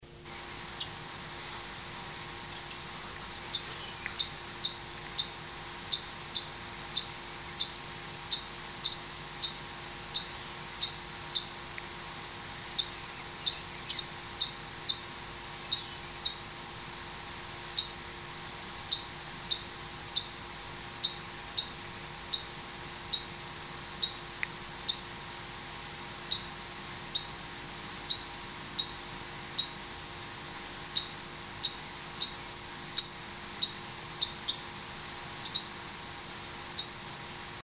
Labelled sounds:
Mottle-cheeked Tyrannulet (Phylloscartes ventralis)
- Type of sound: call
- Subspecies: angustirostris
- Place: Peru Huánuco: Paty Trail, Peru
- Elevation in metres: 2300
- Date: 1983-08-09